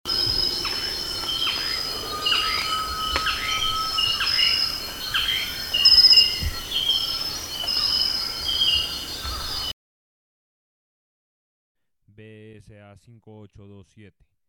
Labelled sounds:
Blue-crowned Manakin (Lepidothrix coronata)
- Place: PNN Chiribiquete, cunaré- Amú, Colombia
- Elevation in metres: 350
- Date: 2001-01-02